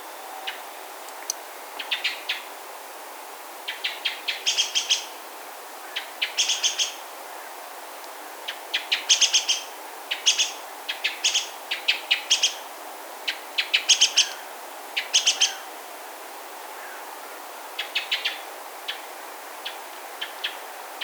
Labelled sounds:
Song Thrush (Turdus philomelos)
- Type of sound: alarm call